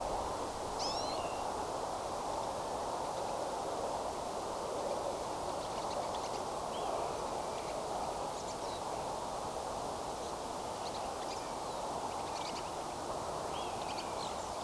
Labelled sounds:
Pine Siskin (Spinus pinus)
- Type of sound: call
- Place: Forest Vale Cementery, Helena, Lewis and Clark County, Montana, United States
- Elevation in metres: 1100
- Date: 2017-03-11 08:17